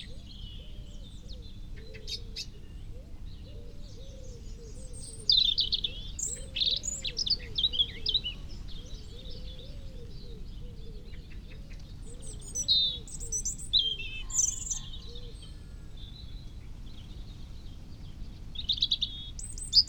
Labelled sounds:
European Robin (Erithacus rubecula)
- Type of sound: song